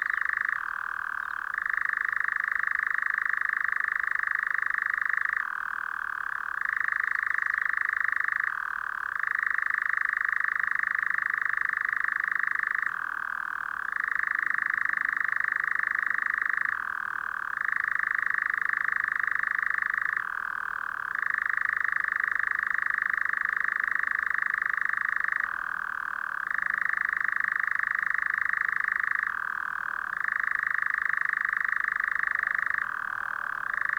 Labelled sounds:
European Nightjar (Caprimulgus europaeus)